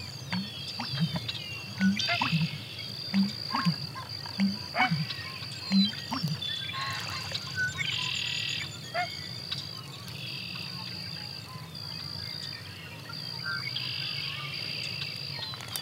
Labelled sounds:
American Bittern (Botaurus lentiginosus)
- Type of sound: song